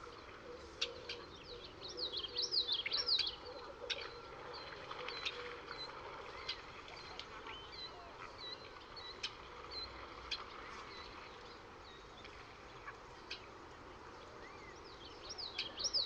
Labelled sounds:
Least Bittern (Ixobrychus exilis)
- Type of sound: song